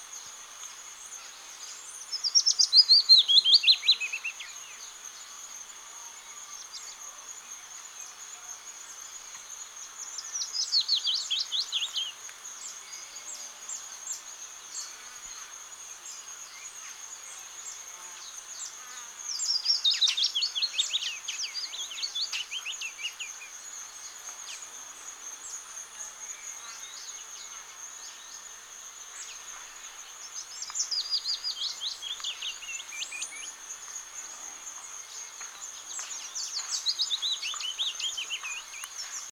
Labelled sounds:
Willow Warbler (Phylloscopus trochilus)
- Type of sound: song